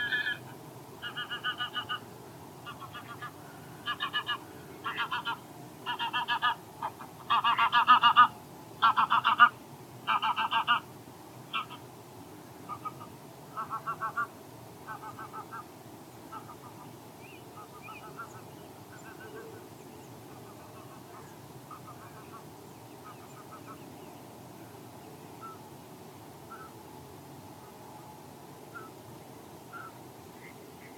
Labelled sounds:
Greylag Goose (Anser anser)
- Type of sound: flight call